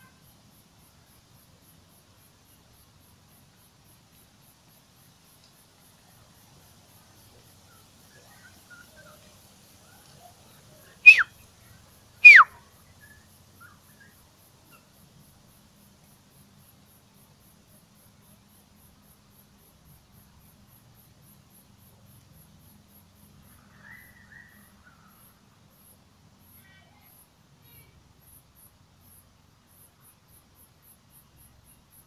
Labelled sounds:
Superb Lyrebird (Menura novaehollandiae)